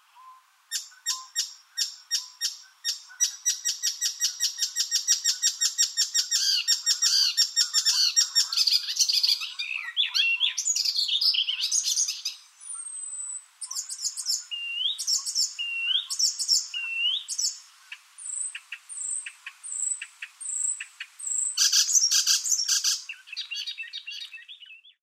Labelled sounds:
Icterine Warbler (Hippolais icterina)
- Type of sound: song